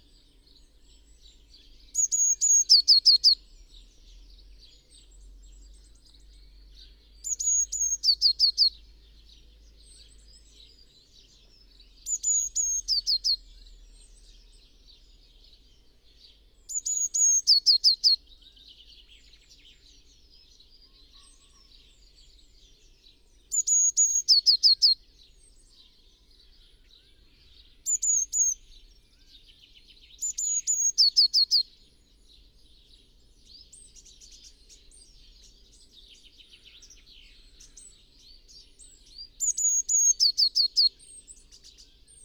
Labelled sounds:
Eurasian Blue Tit (Cyanistes caeruleus)